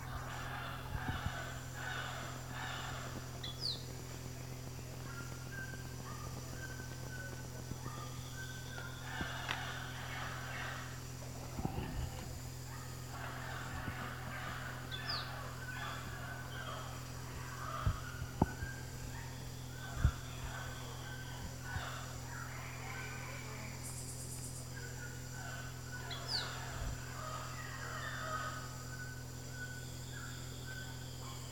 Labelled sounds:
Striolated Manakin (Machaeropterus striolatus)
- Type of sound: song
- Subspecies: striolatus
- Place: Tiputini Biodiversity Station, Napo, Ecuador
- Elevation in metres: 240
- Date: 1998-12-10 08:00